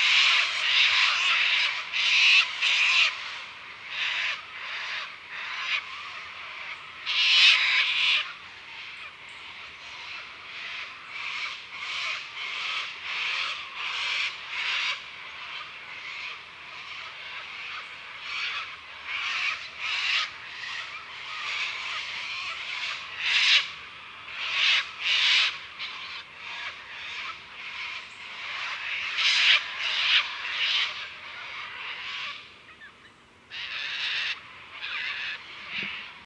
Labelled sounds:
Sulphur-crested Cockatoo (Cacatua galerita)